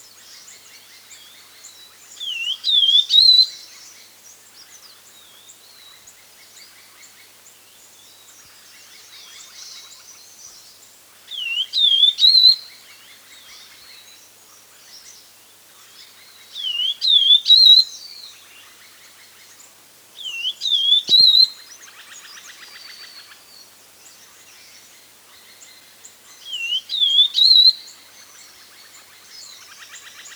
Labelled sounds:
Bar-throated Minla (Actinodura strigula)
- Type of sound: song